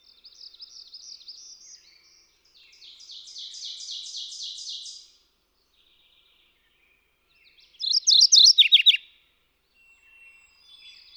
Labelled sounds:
Mourning Warbler (Geothlypis philadelphia)
- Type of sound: song